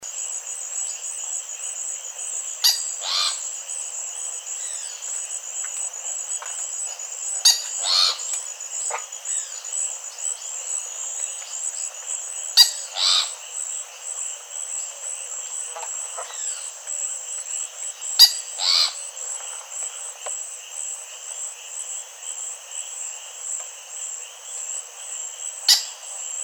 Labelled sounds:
Little Cuckoo (Coccycua minuta)
- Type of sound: call
- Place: Sacha Lodge, Sucumbios, Ecuador
- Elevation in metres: 250
- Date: 2009-07-04 16:15